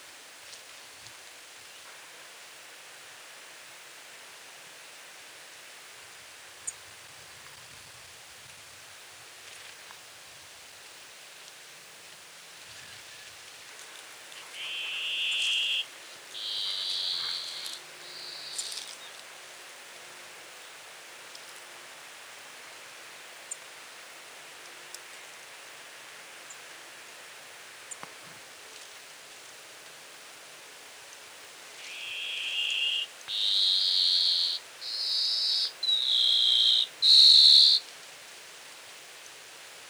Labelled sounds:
Plain-colored Seedeater (Catamenia inornata)
- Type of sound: song